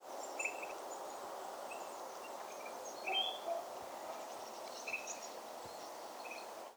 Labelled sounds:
Pine Grosbeak (Pinicola enucleator)
- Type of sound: flight call
- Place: Norrmjöle fiskehamn, Sweden
- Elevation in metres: 0
- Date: 2019-10-14 09:30